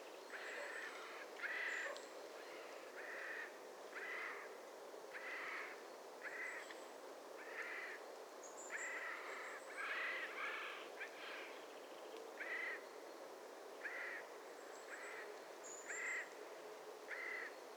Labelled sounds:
Eurasian Jay (Garrulus glandarius)